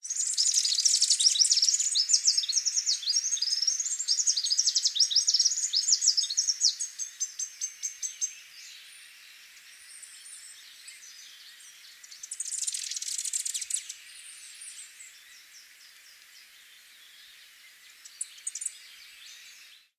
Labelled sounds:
Spectacled Whitestart (Myioborus melanocephalus)
- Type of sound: duet
- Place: Apaya-Andamarca road, Junín, Peru
- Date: 2008-08-07 06:30
- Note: (Archiv. tape 538 side A track 107 seq. A)